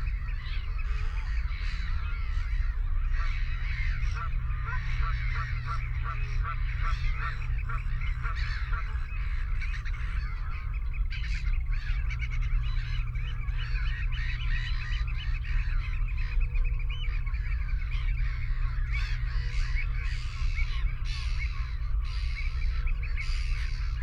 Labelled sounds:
Black-headed Gull (Chroicocephalus ridibundus)
- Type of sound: call